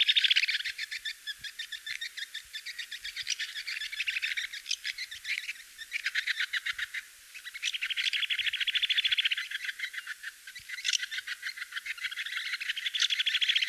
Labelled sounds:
Canyon Canastero (Asthenes pudibunda)